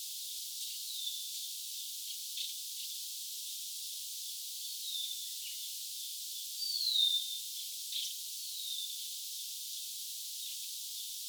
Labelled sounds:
Spot-throat (Modulatrix stictigula)
- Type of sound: call